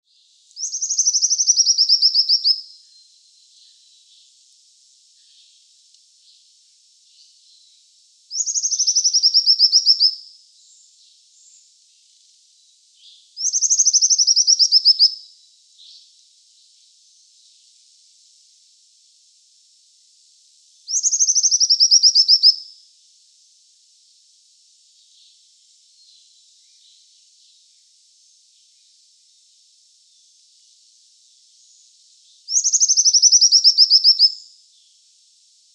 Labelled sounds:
Tropical Gnatcatcher (Polioptila plumbea)
- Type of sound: Song
- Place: Santa Rosa National Park, Costa Rica
- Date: 2006-04-30
- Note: Song from canopy of dry forest